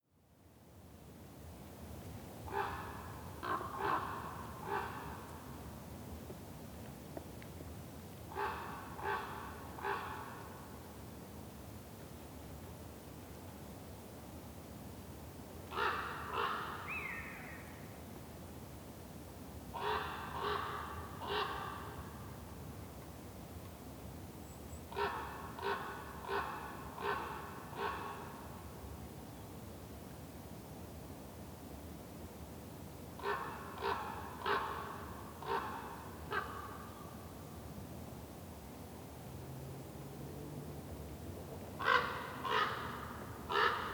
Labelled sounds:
Northern Raven (Corvus corax)
- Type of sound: call
- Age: adult
- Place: Naturpark Stromberg-Heuchelberg, Baden-Württemberg, Germany
- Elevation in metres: 300
- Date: 2020-01-26 17:06
- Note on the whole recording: Two Ravens in Fir forest. High-pass filter 75 Hz, 48 dB. Cut 2 of 2